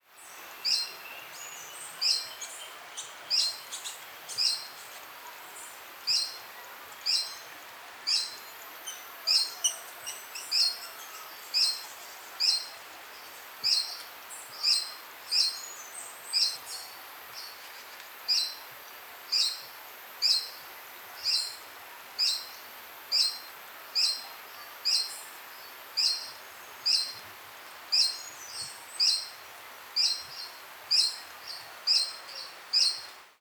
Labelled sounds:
White-whiskered Hermit (Phaethornis yaruqui)
- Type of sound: song
- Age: adult
- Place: Otongachi Reserve, Ecuador
- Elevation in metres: 850
- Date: 2023-07-14 10:30